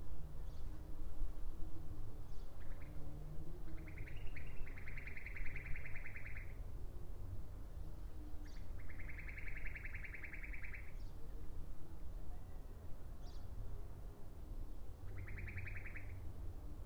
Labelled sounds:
Eastern Rock Nuthatch (Sitta tephronota)
- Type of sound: call